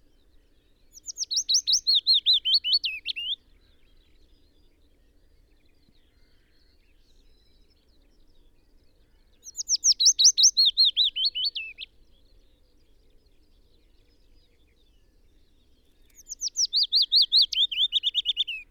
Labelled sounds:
Willow Warbler (Phylloscopus trochilus)
- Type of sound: song